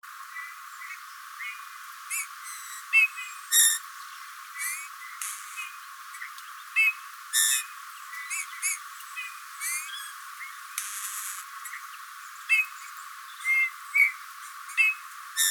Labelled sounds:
Eurasian Bullfinch (Pyrrhula pyrrhula)
- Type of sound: song
- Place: Cheboksary, gorod Cheboksary, Республика Чувашская - Чувашия, Russian Federation
- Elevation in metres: 190
- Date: 2014-03-23 11:30